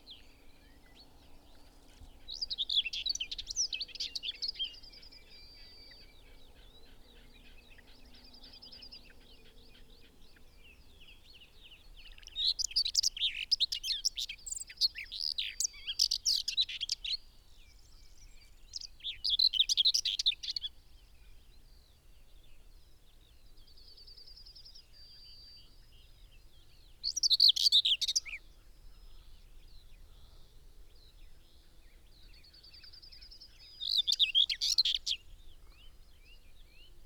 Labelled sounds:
Common Whitethroat (Curruca communis)